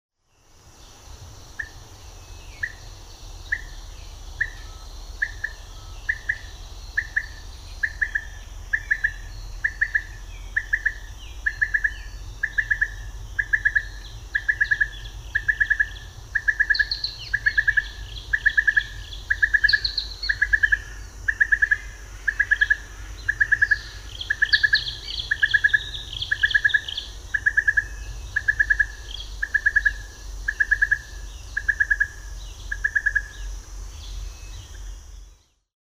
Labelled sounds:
Speckled Tinkerbird (Pogoniulus scolopaceus)